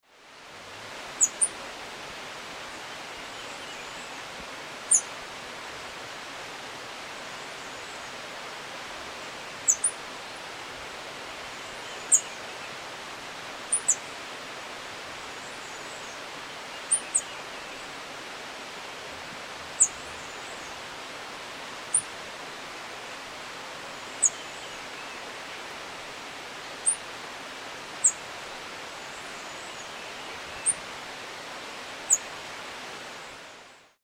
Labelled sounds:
Blue-and-black Tanager (Tangara vassorii)
- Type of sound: call
- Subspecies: vassorii
- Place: Napo: 'Cabañas San Isidro', 1-2 km SW Cosanga, Ecuador
- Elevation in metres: 2100